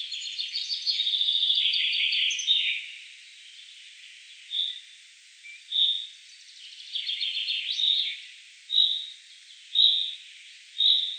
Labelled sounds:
Common Chaffinch (Fringilla coelebs)